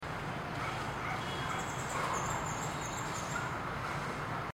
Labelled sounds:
Asian Brown Flycatcher (Muscicapa dauurica)
- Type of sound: call
- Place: 14, 45 (near Hanoi), Ba Đình, Hà Nội, Vietnam
- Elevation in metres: 20
- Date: 2016-01-20 10:00
- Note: A bird calling from trees in a park